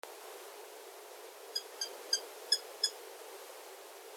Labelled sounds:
Common Kestrel (Falco tinnunculus)
- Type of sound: call
- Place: Augsburg, Siebenbrunn, wagu.wis, Germany
- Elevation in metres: 500
- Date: 2016-12-03
- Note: at the edge of mixed forest at a large meadow (mainly agriculturally unused) - sound was trapped